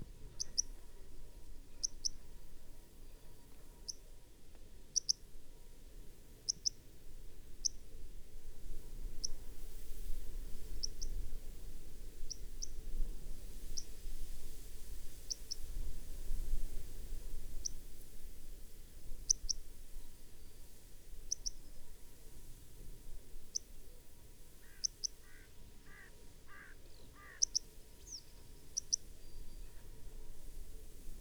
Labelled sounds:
Corn Bunting (Emberiza calandra)
- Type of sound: call
- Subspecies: calandra
- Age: adult
- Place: Ryedale District (near West Lutton), North Yorkshire, England, United Kingdom
- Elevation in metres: 90
- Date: 2022-07-13 05:50